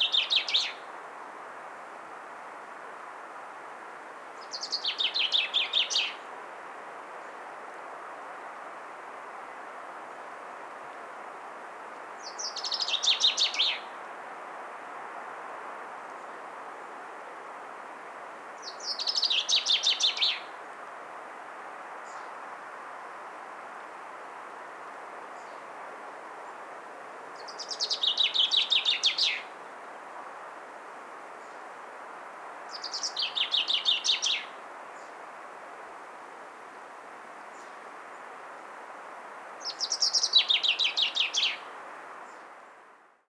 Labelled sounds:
Common Chaffinch (Fringilla coelebs)
- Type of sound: song